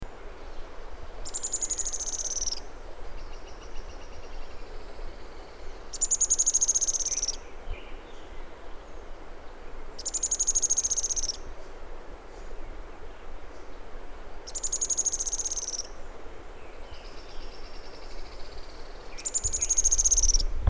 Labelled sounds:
Olive Spinetail (Cranioleuca obsoleta)
- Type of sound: song
- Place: Forestal Belga (Cruce Caballero), San Pedro, Misiones, Argentina
- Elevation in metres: 420
- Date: 2019-10-24 09:00
- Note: BLL539-06 "AVES ARGENTINAS/AOP Inventario Fauna"